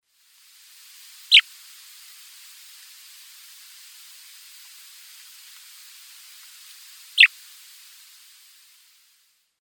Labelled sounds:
Rufous-banded Miner (Geositta rufipennis)
- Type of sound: call
- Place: PN Quebrada del Condorito, Cordoba, Argentina
- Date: 2007-05-31